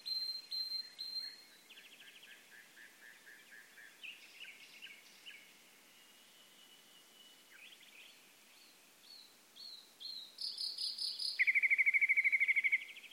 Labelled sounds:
Common Nightingale (Luscinia megarhynchos)
- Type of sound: song